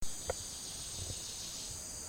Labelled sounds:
Buff-rumped Warbler (Myiothlypis fulvicauda)
- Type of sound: song
- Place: Peñalosa (Lloró), Chocó, Colombia
- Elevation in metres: 60
- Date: 2014-12-19 14:43
- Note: Dense forest (understory)